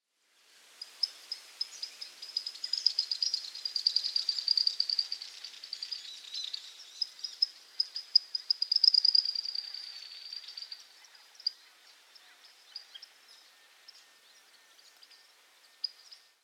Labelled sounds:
Black-fronted Dotterel (Elseyornis melanops)
- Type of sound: call, song
- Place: Bowra Station, near Cunnamulla, Queensland, Australia
- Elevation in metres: 200
- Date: 2015-10-14 16:30